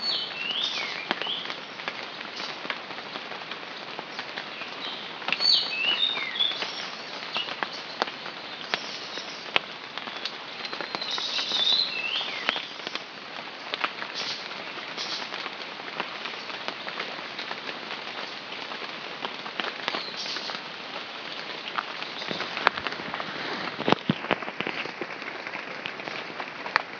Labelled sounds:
Yunnan Fulvetta (Alcippe fratercula)
- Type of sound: song